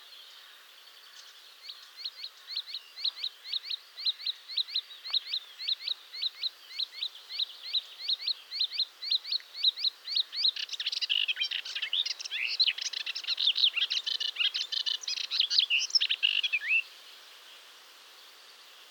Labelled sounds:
Melodious Warbler (Hippolais polyglotta)
- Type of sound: song